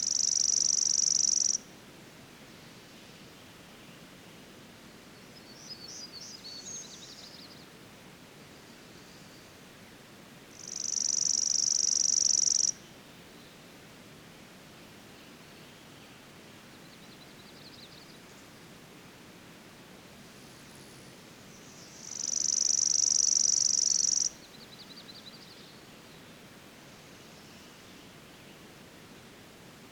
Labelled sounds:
Chipping Sparrow (Spizella passerina)
- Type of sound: song